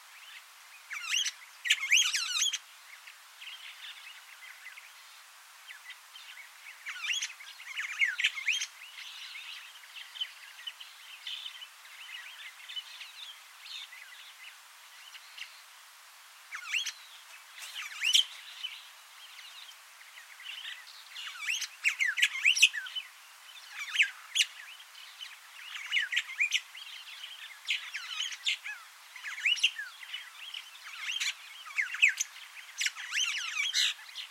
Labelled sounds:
Cape Starling (Lamprotornis nitens)
- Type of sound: song
- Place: Port Alfred, Western District, Eastern Cape, South Africa
- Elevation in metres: 10
- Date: 2019-07-27 12:30